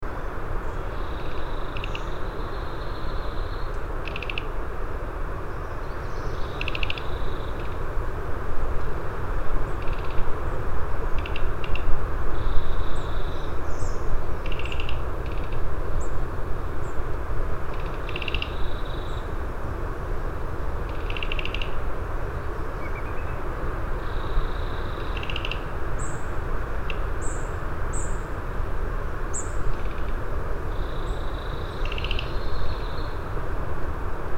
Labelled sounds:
Mugimaki Flycatcher (Ficedula mugimaki)
- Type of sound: call
- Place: Lang Bian mountain reserve, Lâm Đồng, Vietnam
- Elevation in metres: 1800
- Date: 2017-02-08 06:28